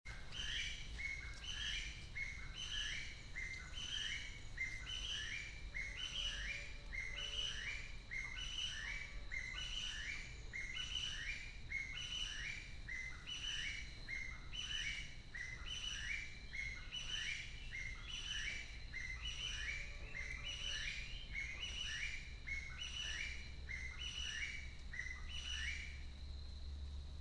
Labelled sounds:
Chinese Bamboo Partridge (Bambusicola thoracicus)
- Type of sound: song
- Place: Leshan Shi, Sichuan Sheng, China
- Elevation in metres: 500
- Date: 2016-06-11 08:00